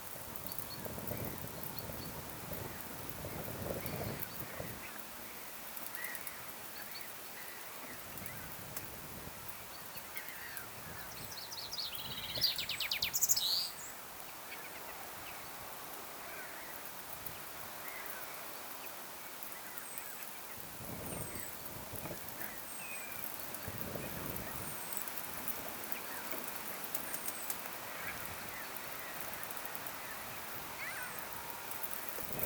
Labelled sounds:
Common Chaffinch (Fringilla coelebs)